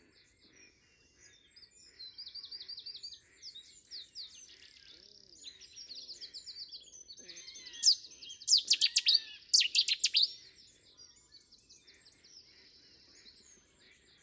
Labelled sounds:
Cetti's Warbler (Cettia cetti)
- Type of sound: song